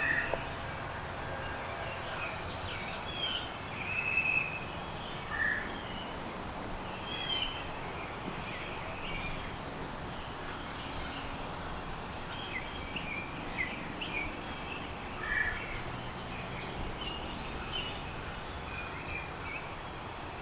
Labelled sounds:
Cape May Warbler (Setophaga tigrina)
- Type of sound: song